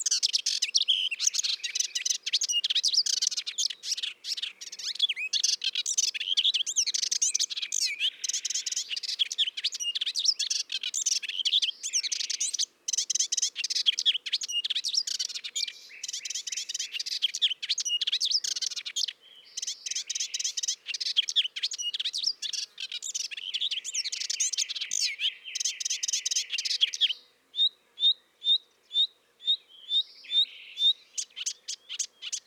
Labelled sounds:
Melodious Warbler (Hippolais polyglotta)
- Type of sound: song